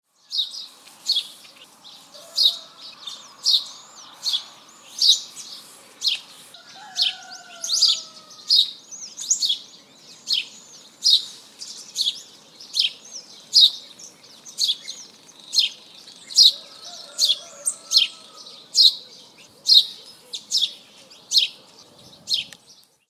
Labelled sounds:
House Sparrow (Passer domesticus)
- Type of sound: song
- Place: Jakkalsfontein, West Coast, Western Cape, South Africa
- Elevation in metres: 70
- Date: 2017-09-30 06:00
- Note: Singing at dawn from a roadside cafe